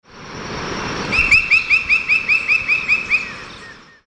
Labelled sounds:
Lineated Woodpecker (Dryocopus lineatus)
- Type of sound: song
- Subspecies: fuscipennis
- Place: Santo Domingo: Loma Panecillo, Ecuador
- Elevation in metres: 700
- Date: 1991-11-15 6:26